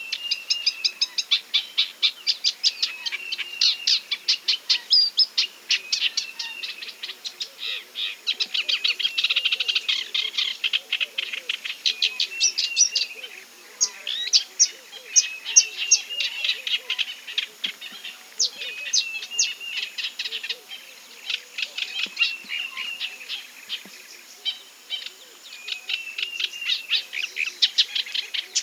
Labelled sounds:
African Reed Warbler (Acrocephalus baeticatus)
- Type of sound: song